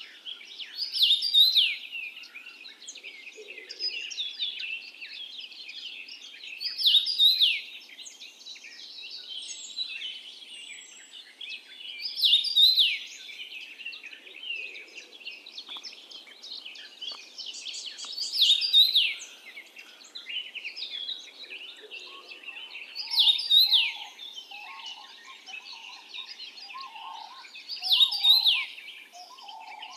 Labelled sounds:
Common Rosefinch (Carpodacus erythrinus)
- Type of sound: song